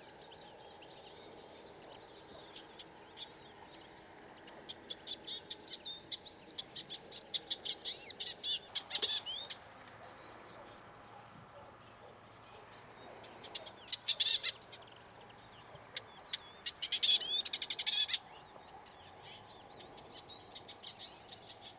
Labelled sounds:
Western Olivaceous Warbler (Iduna opaca)